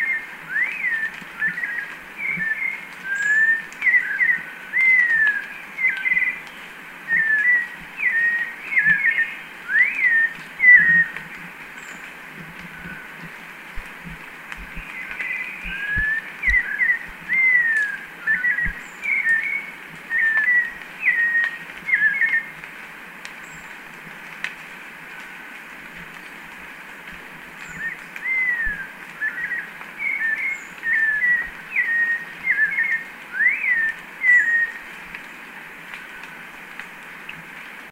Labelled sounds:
White-necked Thrush (Turdus albicollis)
- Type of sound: song